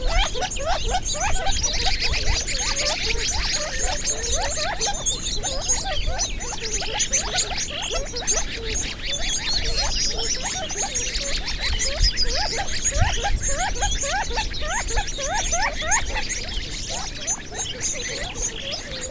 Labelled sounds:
Gambel's Quail (Callipepla gambelii)
- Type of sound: call